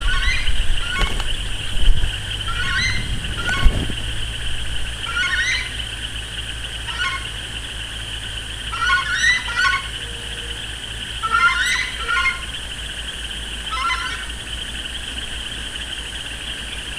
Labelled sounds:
Southern Screamer (Chauna torquata)
- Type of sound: song
- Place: Porto Jofre, Poconé, Mato Grosso, Brazil
- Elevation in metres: 110
- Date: 2019-08-16 13:00